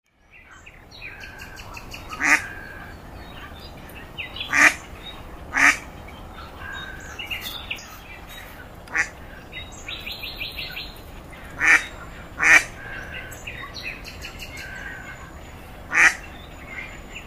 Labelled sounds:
Mallard (Anas platyrhynchos)
- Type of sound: call
- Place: Rende, Provincia di Cosenza, Calabria, Italy
- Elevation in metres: 140
- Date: 2016-06-07 06:58